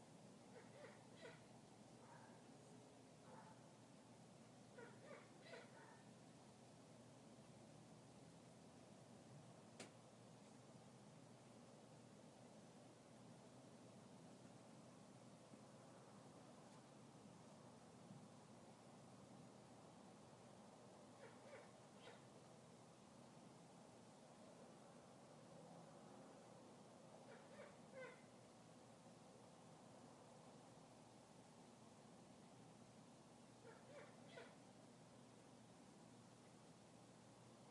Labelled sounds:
Great Horned Owl (Bubo virginianus)
- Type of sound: call
- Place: Tucson, Pima, Arizona, United States
- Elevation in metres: 700
- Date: 2013-10-06 03:00